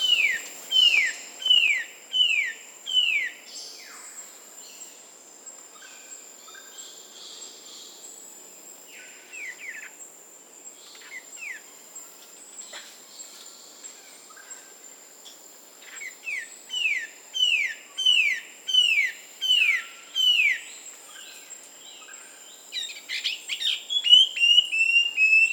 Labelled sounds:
Short-tailed Babbler (Pellorneum malaccense)
- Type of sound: song
- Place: Central Catchment Nature Reserve, Singapore
- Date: 2021-09-17 07:31